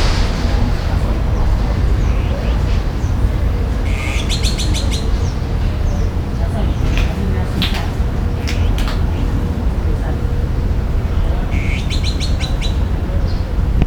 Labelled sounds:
Azure-winged Magpie (Cyanopica cyanus)